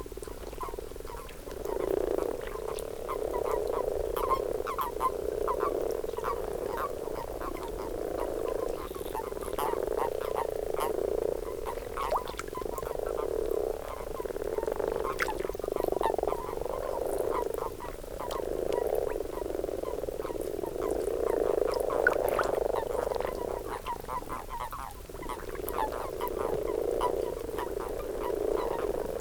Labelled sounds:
Common Frog (Rana temporaria)
- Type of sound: advertisement call